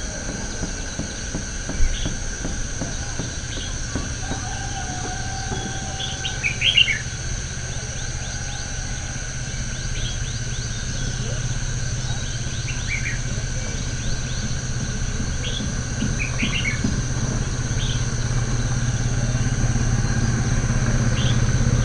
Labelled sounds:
Red-whiskered Bulbul (Pycnonotus jocosus)
- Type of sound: call